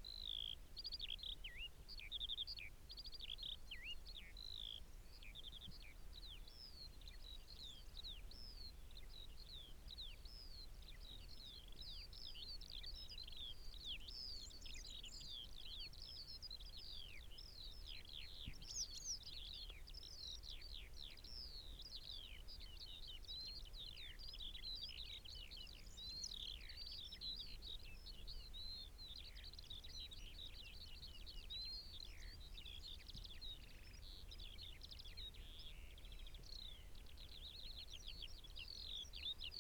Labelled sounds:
Eurasian Skylark (Alauda arvensis)
- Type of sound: song